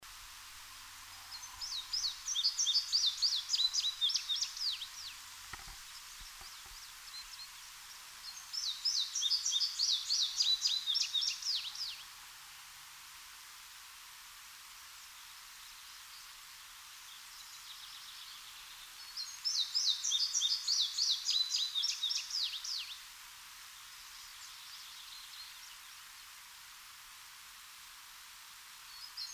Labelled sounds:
Indigo Bunting (Passerina cyanea)
- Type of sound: song
- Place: Stony Creek Metropark, Macomb County, Michigan, United States
- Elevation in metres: 240
- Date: 2015-07-13 11:30